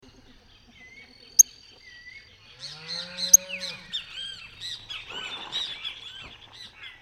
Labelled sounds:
Cattle Tyrant (Machetornis rixosa)
- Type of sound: call
- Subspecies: rixosa
- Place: Pousada Piuval, Transpantaneira km 12, MT, Brazil
- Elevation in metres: 120
- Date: 2012-10-12 06:30
- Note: natural vocalization; two calls from a bird on the lawn around the lodge buildings, at close range